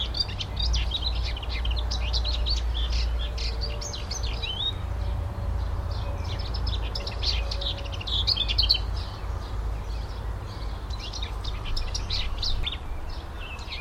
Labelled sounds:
Lesser Whitethroat (Curruca curruca)
- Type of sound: song